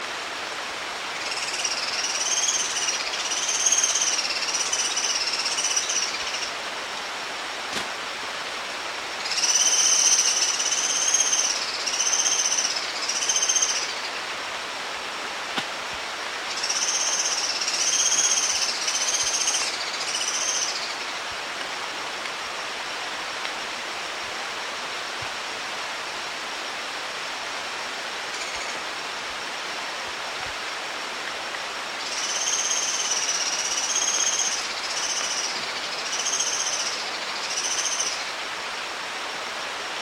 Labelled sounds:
Moss-backed Tanager (Bangsia edwardsi)
- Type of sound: song
- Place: Barbacoas, RN El Pangan, Narino, Colombia
- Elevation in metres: 1000
- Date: 2004-08-17 7:20
- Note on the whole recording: Una pareja siguiendo una bandada mixta